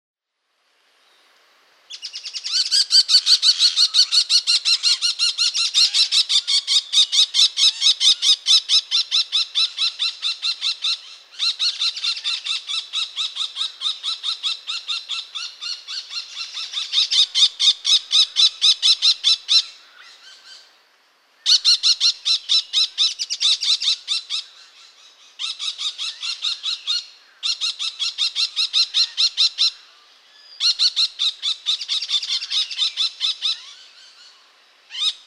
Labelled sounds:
Blue-winged Parakeet (Psittacula columboides)
- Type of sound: call
- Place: Periyar Tiger Reserve trail, Idukki County, Kerala, India
- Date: 2017-04-13 15:00